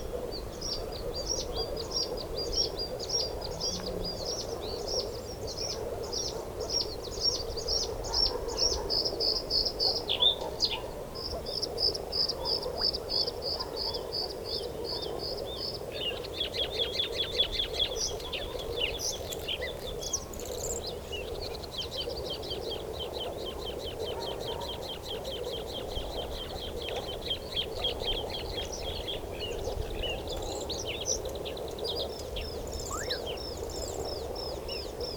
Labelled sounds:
Bluethroat (Luscinia svecica)
- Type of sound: song